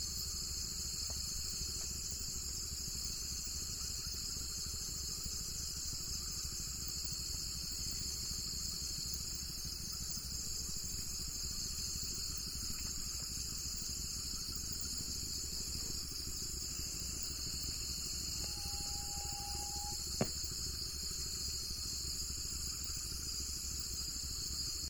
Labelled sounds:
Banggai Scops Owl (Otus mendeni)
- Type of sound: call